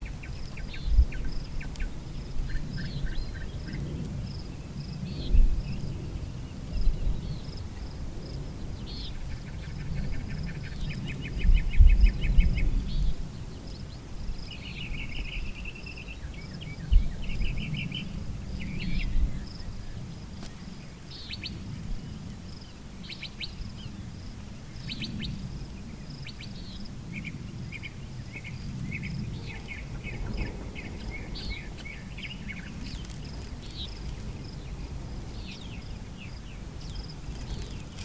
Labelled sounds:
Northern Mockingbird (Mimus polyglottos)
- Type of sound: song
- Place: Apishapa WMA, Las Animas County, Colorado, United States
- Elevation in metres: 1600
- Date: 2018-06-20 20:18